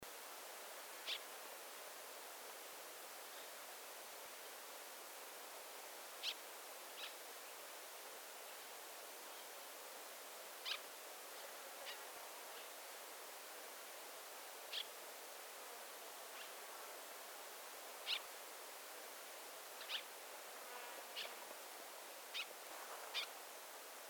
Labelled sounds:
Striolated Bunting (Emberiza striolata)
- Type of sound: call
- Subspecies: striolata
- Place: Al Hajar, Wadi Rabigh, Makkah Province, Saudi Arabia
- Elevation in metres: 100
- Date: 2021-12-08 09:35